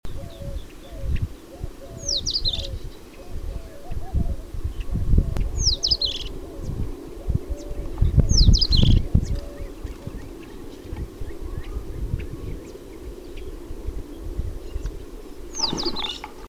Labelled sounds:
Indian Robin (Copsychus fulicatus)
- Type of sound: call
- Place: saldi amreli, India
- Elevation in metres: 0
- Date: 2012-01-28